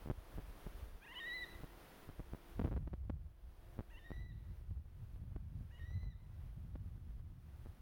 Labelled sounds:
Little Grebe (Tachybaptus ruficollis)
- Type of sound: nocturnal flight call
- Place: Écretteville-lès-Baons, Seine-Maritime, Normandie, France
- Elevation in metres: 130
- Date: 2020-04-20 03:30